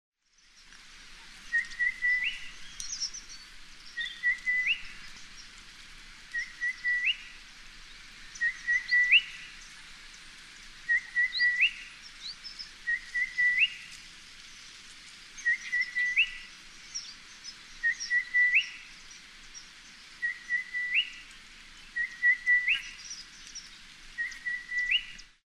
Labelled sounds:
Orange-breasted Bushshrike (Chlorophoneus sulfureopectus)